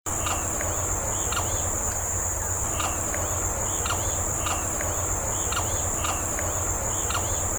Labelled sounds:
Limpkin (Aramus guarauna)
- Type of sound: call
- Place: Piscicola NY, Colombia
- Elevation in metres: 900
- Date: 2020-09-13 08:00